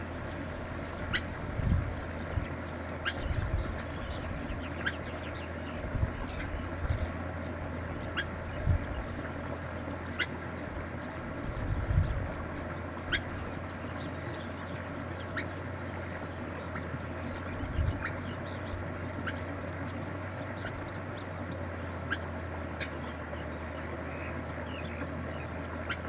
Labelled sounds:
White-breasted Waterhen (Amaurornis phoenicurus)
- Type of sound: call
- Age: adult
- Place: Taiwan, Hualien County, Taiwan Province
- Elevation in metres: 80
- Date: 2021-05-16 07:52